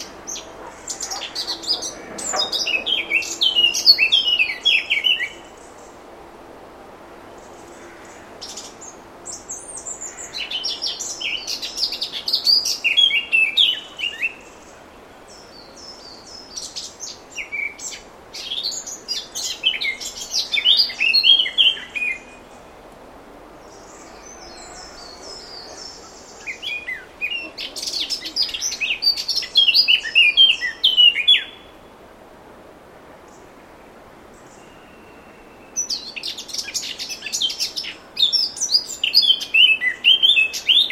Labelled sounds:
Eurasian Blackcap (Sylvia atricapilla)
- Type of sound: song